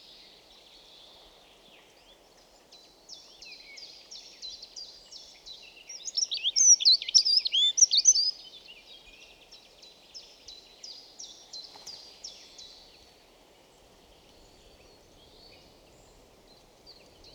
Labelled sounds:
Dunnock (Prunella modularis)
- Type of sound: song